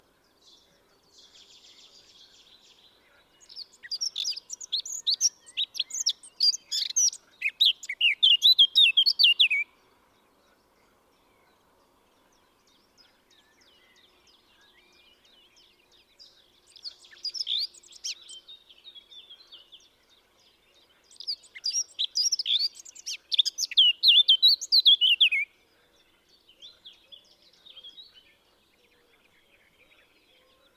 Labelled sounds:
Eurasian Blackcap (Sylvia atricapilla)
- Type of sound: song
- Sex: male
- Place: Bernissart, Hainaut, Wallonie, Belgium
- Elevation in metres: 20
- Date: 2020-05-21 06:30